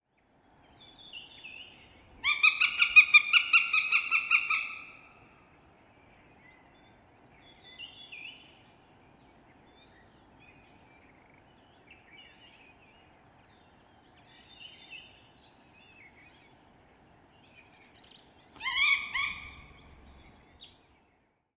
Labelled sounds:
Northern Goshawk (Accipiter gentilis)
- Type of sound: alarm call
- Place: Umeå stad, Västerbottens län, Sweden
- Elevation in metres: 10
- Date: 2021-05-09 07:00